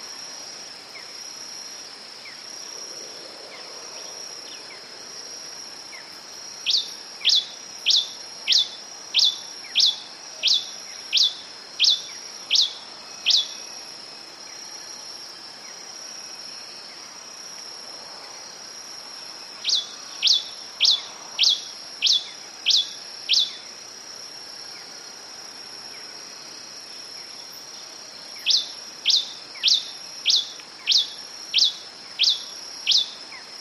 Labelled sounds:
Red Pileated Finch (Coryphospingus cucullatus)
- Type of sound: song